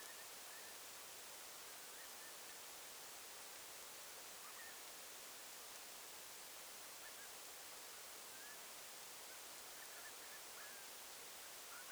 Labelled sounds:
Eurasian Curlew (Numenius arquata)
- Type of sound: nocturnal flight call